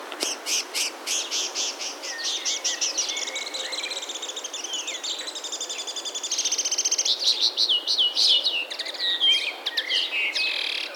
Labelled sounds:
Common Linnet (Linaria cannabina)
- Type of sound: call, song
- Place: Leszno, Leszno, wielkopolskie, Poland
- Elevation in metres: 100
- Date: 2020-05-13 12:58